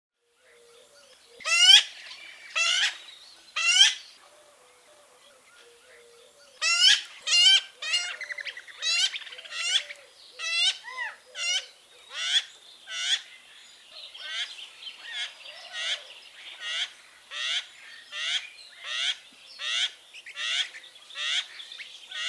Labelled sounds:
Yellow-billed Magpie (Pica nuttalli)
- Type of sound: call
- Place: Peachtree Rd, Monterey County, California, United States
- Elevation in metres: 440
- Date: 2022-04-06 07:53